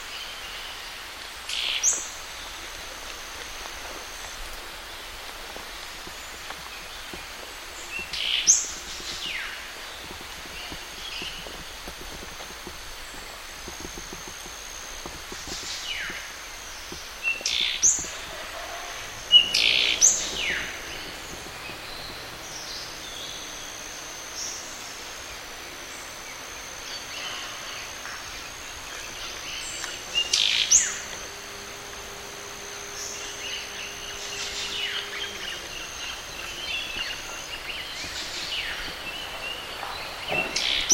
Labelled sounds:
Maroon-backed Whistler (Coracornis raveni)
- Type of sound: call
- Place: Lore Lindu National Park, Sulawesi, Indonesia
- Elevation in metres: 1900
- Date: 2013-09-28 11:00